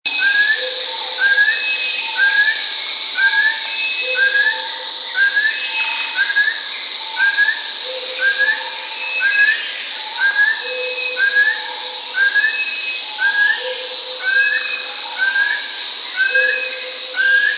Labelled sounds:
Rufous-collared Kingfisher (Actenoides concretus)
- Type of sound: song
- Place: Danum Valley Field Centre, Danum Valley, Sabah, Borneo, Malaysia
- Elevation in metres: 250
- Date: 2015-07-10 17:00
- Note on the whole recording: Bird was heard calling distantly then flew in and continued to call constantly for over 10 minutes